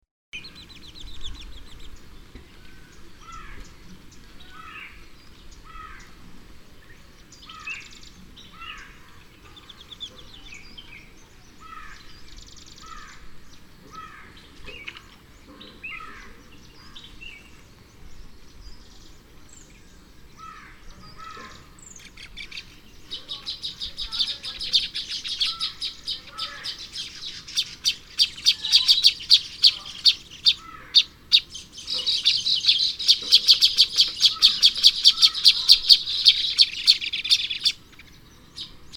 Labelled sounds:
Baya Weaver (Ploceus philippinus)
- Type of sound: call
- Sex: female, male
- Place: Tiswadi (near Malar), North Goa, Goa, India
- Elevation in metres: 0
- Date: 2017-09-14 13:30
- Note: Group of Bayas engaged in nest building. 3-4 nests being built and were half completed